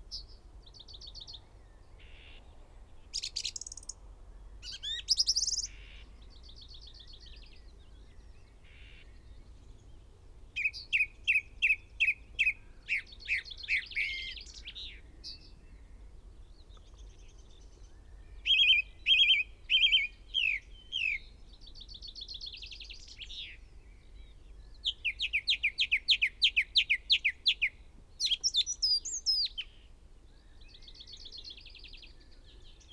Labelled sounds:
Song Thrush (Turdus philomelos)
- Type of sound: song